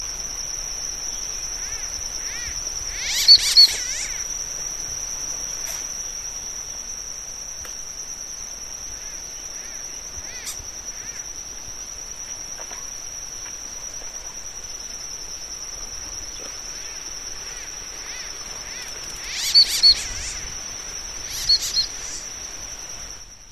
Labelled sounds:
White-cheeked Pintail (Anas bahamensis)
- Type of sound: song
- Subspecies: galapagensis
- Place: Santa Cruz Is., Galapagos, Ecuador
- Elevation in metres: 140
- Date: 2008-08-17 11:00